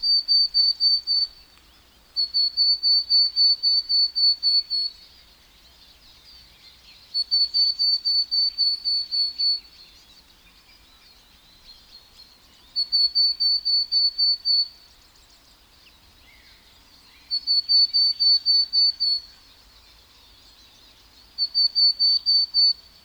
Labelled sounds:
Willow Tit (Poecile montanus)
- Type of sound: song